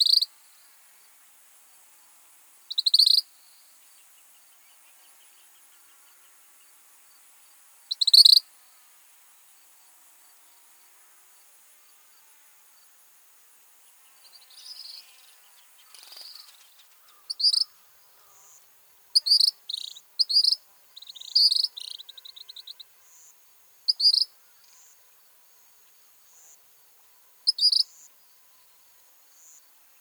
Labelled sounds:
Grey Kingbird (Tyrannus dominicensis)